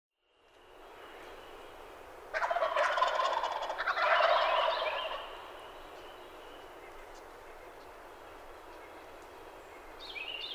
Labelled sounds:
Wild Turkey (Meleagris gallopavo)
- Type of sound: song
- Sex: male
- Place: Huntingdon Valley, PA, United States
- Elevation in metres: 50
- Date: 2013-03-11 07:10